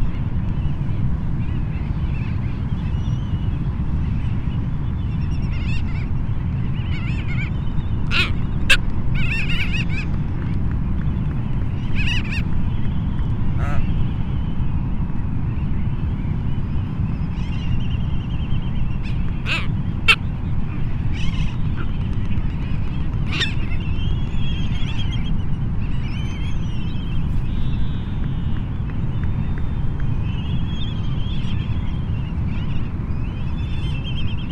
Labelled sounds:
Red-tailed Tropicbird (Phaethon rubricauda)
- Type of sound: call